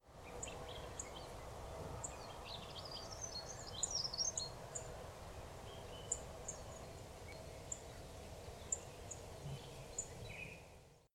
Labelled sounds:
Rustic Bunting (Emberiza rustica)
- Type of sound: call
- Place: Skärjavan, Rönnholm, Nordmaling Municipality, Västerbottens län, Sweden
- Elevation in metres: 10
- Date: 2020-05-06 06:00